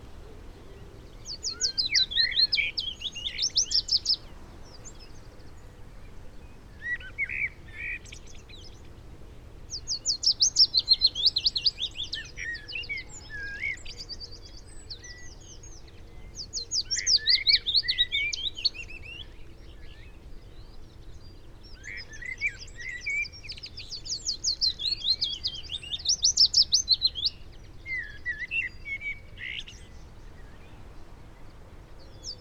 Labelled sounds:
Willow Warbler (Phylloscopus trochilus)
- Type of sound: song